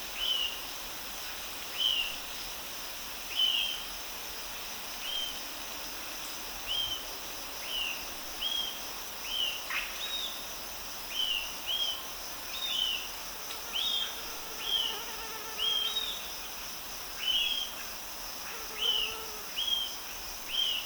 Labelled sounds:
Grey-crowned Flatbill (Tolmomyias poliocephalus)
- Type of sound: call